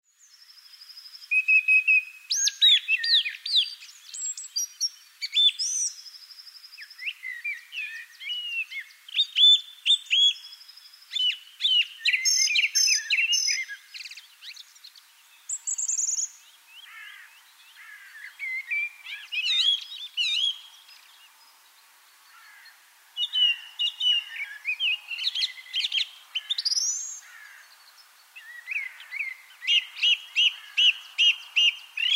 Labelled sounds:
Song Thrush (Turdus philomelos)
- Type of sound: song
- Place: Zeedennen z, Meijendel, Wassenaar, ZH, Netherlands
- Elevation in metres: 5
- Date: 2013-04-30 07:50
- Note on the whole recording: With prominent Blackbird. [52.122, 4.338]